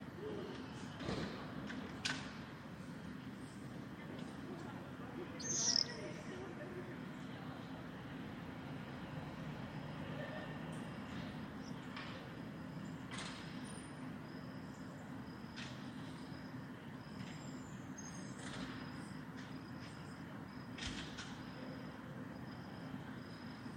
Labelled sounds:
Common Swift (Apus apus)
- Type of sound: begging call, hatchling or nestling
- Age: nestling
- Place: Observatoriegatan (near Stockholm), Stockholm Municipality, Stockholms län, Sweden
- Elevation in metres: 40
- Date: 2020-08-02 13:00
- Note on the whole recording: Recording not modified.Young herd begging from under a terass,in a house in the center of Stockholm